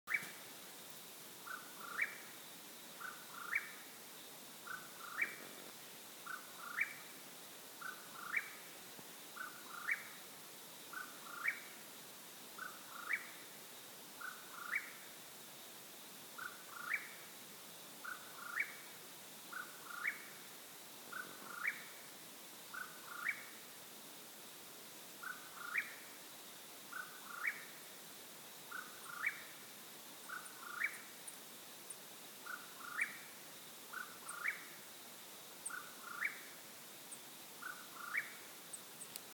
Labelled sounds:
Mexican Whip-poor-will (Antrostomus arizonae)
- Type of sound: song
- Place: Rose Canyon Campground, Mount Lemmon, Arizona, United States
- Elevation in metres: 2100
- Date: 2013-06-04 02:30